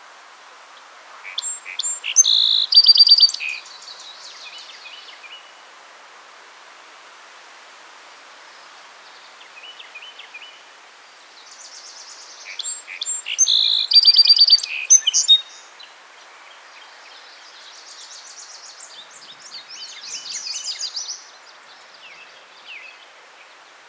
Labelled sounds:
Song Sparrow (Melospiza melodia)
- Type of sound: song